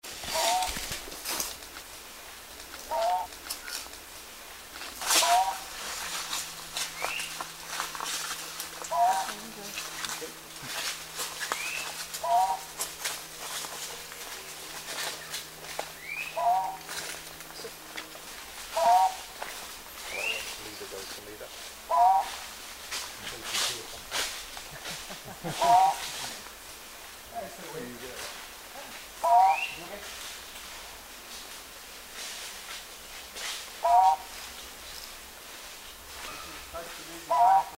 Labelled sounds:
Turquoise-browed Motmot (Eumomota superciliosa)
- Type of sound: song
- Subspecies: australis
- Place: La Ensenada, Costa Rica
- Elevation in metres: 10
- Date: 2014-01-16 16:00